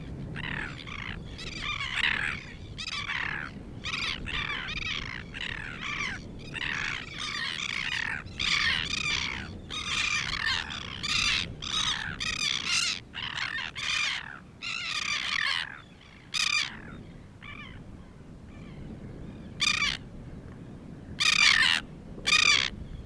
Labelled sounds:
Greater Crested Tern (Thalasseus bergii)
- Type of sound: flight call
- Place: Al Hadd, Ash Sharqiyah South Governorate, Oman
- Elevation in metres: 0
- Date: 2023-10-25 16:00